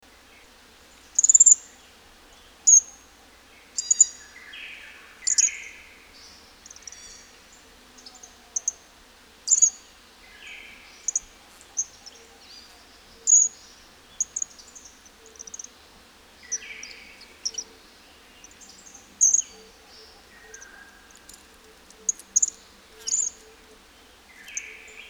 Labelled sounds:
Green Twinspot (Mandingoa nitidula)
- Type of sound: call
- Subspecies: chubbi
- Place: Wondo Genet, Ethiopia
- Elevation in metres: 1900
- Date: 2014-12-30 10:15
- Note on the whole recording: natural vocalization; calls from a female bird perched at mid-height in a tall eucalyptus, at the edge of dense humid forest